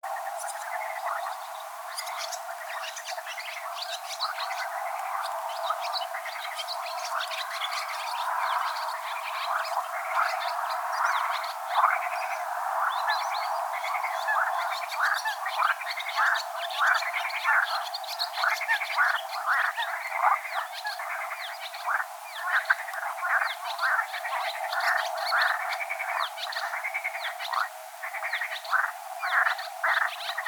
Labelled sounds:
Barn Swallow (Hirundo rustica)
- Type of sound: call, song
- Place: Kazaly District, Kyzylorda Province, Kazakhstan
- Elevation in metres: 90
- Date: 2014-05-16 04:30